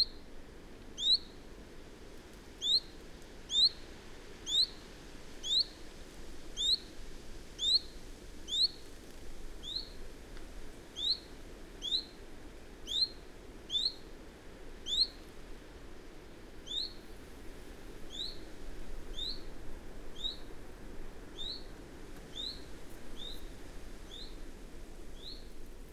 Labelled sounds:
Common Chiffchaff (Phylloscopus collybita)
- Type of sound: call